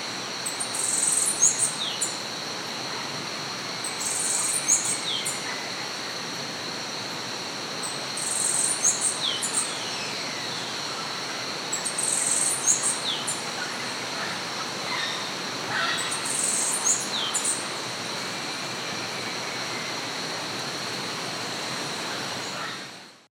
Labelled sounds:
Bananaquit (Coereba flaveola)
- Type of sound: song